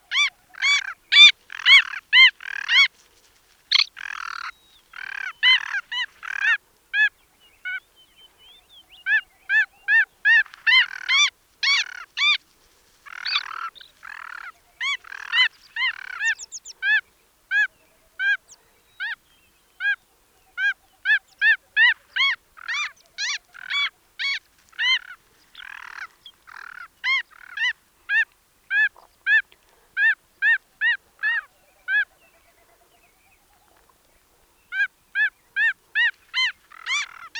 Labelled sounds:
Long-tailed Jaeger (Stercorarius longicaudus)
- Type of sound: call
- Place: Surfbird Mountain, Dempster Highway KM 98, Yukon, Canada
- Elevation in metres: 1400
- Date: 2014-06-06 10:00
- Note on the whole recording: natural vocalization; calls from a pair of adults in an extensive bout of copulation. During this cut the male bird mounted and dismounted the female several times, but spent almost the entirety of the time mounted. I am not sure which bird is giving which call. Habitat was fairly dry tundra on a slope, just below a rocky peak and just above an extensive area of wet tundra and willow